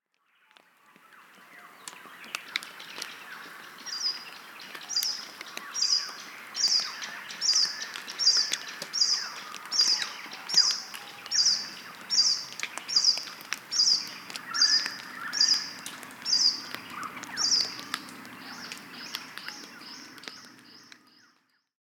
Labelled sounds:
Rockwarbler (Origma solitaria)
- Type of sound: song
- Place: Dunn's Swamp, Wollemi National Park, New South Wales, Australia
- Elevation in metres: 650
- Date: 2020-06-30 06:30